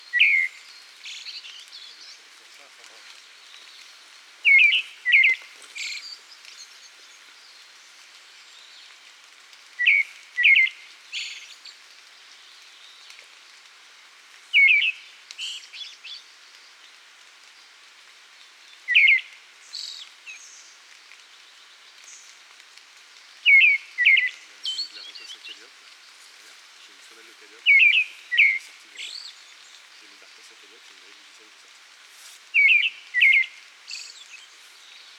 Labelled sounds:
Eyebrowed Thrush (Turdus obscurus)
- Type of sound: song
- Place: Slyudyansky District, Buryatia, Russian Federation
- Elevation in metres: 500
- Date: 2019-06-20 04:00